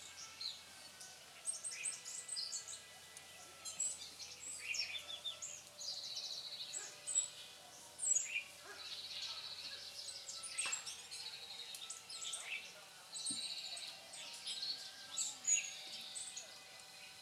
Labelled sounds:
Asian Brown Flycatcher (Muscicapa dauurica)
- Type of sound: subsong